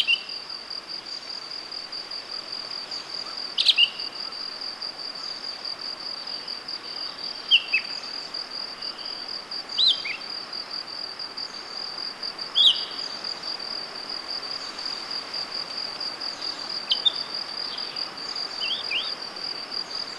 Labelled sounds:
Striated Bulbul (Alcurus striatus)